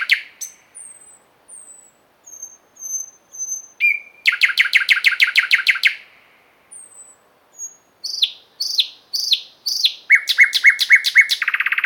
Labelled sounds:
Thrush Nightingale (Luscinia luscinia)
- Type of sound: song